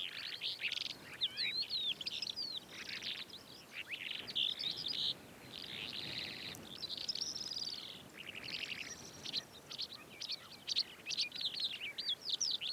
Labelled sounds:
Calandra Lark (Melanocorypha calandra)